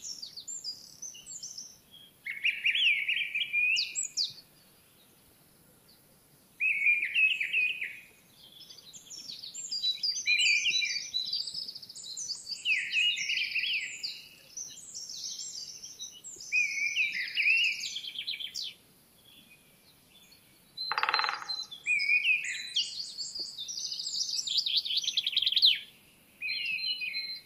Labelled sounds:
Mistle Thrush (Turdus viscivorus)
- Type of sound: song